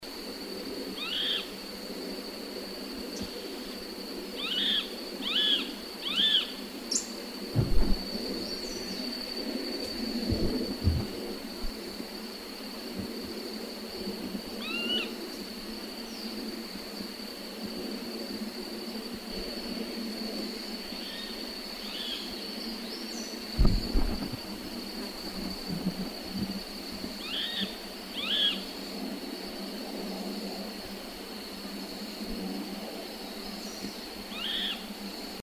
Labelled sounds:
Roadside Hawk (Rupornis magnirostris)
- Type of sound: call
- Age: juvenile
- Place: FLONA da Ipanema, Ipero, Brazil
- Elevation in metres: 550
- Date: 2011-02-16 08:00